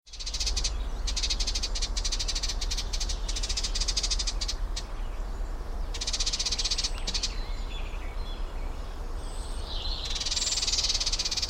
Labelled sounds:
Melodious Warbler (Hippolais polyglotta)
- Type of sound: alarm call
- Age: adult
- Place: Sisalde, Ames, A Coruña, Galicia, Spain
- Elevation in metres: 30
- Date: 2020-06-17 12:30